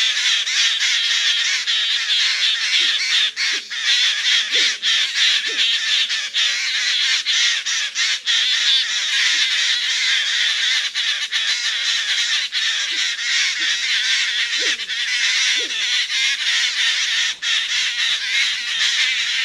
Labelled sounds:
San Blas Jay (Cyanocorax sanblasianus)
- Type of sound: call